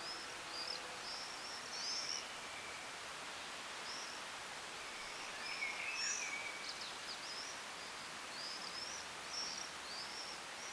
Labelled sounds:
Common Swift (Apus apus)